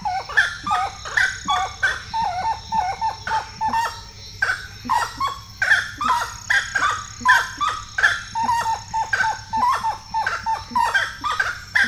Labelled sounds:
Grey-cowled Wood Rail (Aramides cajaneus)
- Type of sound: song